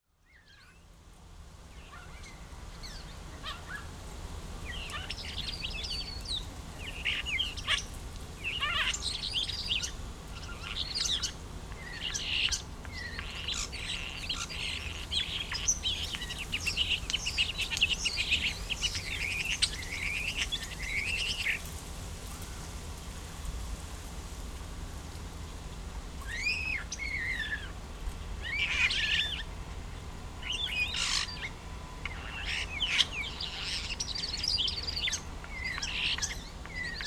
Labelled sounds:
Common Starling (Sturnus vulgaris)
- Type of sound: call, imitation, song, mimicry/imitation
- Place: Toronto, Toronto Division, Ontario, Canada
- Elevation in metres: 120
- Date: 2020-09-18 07:00
- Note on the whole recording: Homemade parabolic using EM172s, in backyard tree, imitating Red Tailed Hawk, Goldfinch, others